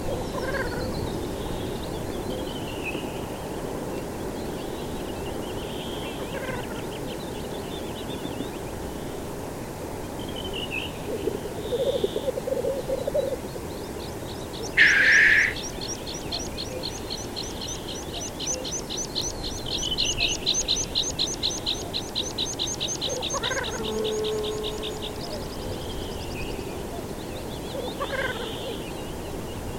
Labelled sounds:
Black Grouse (Lyrurus tetrix)
- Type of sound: song
- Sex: male
- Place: Flatruet, Härjedalen, Jämtlands län, Sweden
- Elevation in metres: 950
- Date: 2018-06-17 06:30
- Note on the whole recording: Single male individual, no females detected in the vicinity. Regular lekking and a more uncommon type of call best heard 00:49, 00:56, 01:05, 01:22, 01:28, 00:28